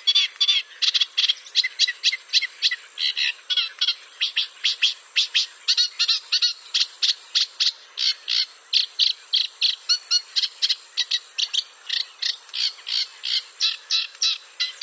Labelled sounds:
African Reed Warbler (Acrocephalus baeticatus)
- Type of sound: song